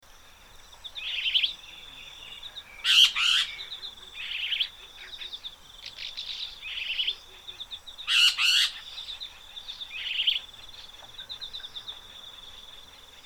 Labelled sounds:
Miombo Blue-eared Starling (Lamprotornis elisabeth)
- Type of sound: call
- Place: Riverbend Camp, Chingola, Copperbelt Province, Zambia
- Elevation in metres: 1300
- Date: 2022-10-05 17:00